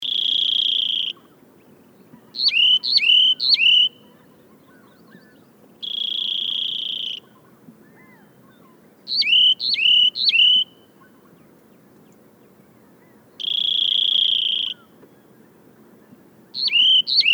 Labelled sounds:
Rock Wren (Salpinctes obsoletus)
- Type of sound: song
- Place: Hogsback Rd, Tehama County, California, United States
- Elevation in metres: 500
- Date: 2015-04-09 07:58
- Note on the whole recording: very distant gunshots in background through much of the recording